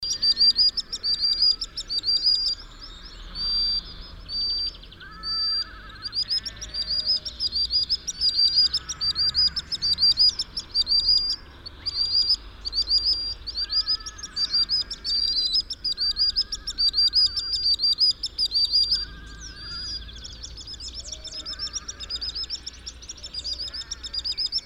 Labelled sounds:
Common Sandpiper (Actitis hypoleucos)
- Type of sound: call, song
- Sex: female, male
- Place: Dervaig, Argyll and Bute, Scotland, United Kingdom
- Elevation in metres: 0
- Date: 2008-04-21 06:52